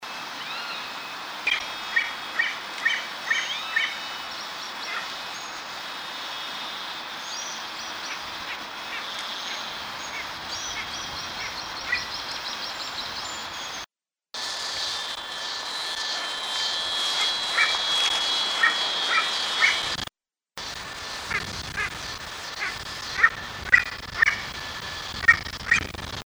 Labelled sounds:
Brazilian Merganser (Mergus octosetaceus)
- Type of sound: call
- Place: Casca d'Anta, Parque Nacional da Serra da Canastra, Minas Gerais, Brazil
- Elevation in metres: 850
- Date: 1998-10-21 10:30
- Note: Rio São Francisco - family group of four birds, swimming